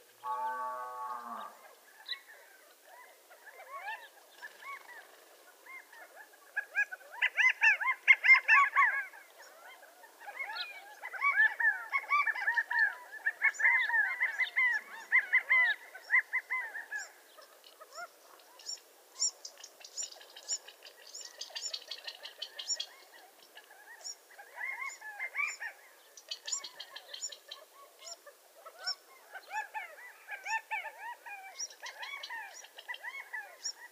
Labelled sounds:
California Quail (Callipepla californica)